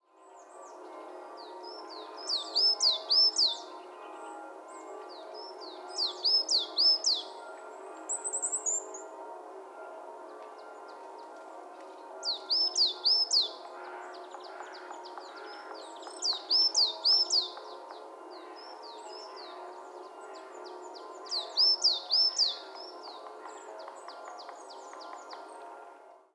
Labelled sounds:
Coal Tit (Periparus ater)
- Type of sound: alarm call, call, song
- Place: Gemeinde Schlins (near Schlins), Feldkirch, Vorarlberg, Austria
- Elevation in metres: 550
- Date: 2022-02-06 08:30
- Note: song interrupted by interaction, aggressive? Periparus ater? part 1